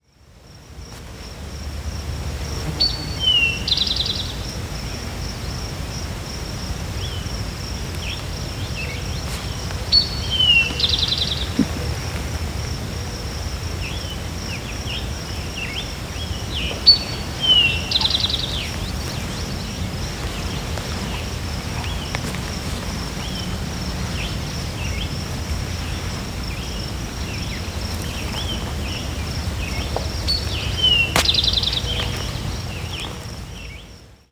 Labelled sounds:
Eastern Towhee (Pipilo erythrophthalmus)
- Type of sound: song
- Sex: male
- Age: adult
- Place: Buckhorn SP, Juneau County, Wisconsin, United States
- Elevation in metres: 280
- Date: 2023-06-21 20:15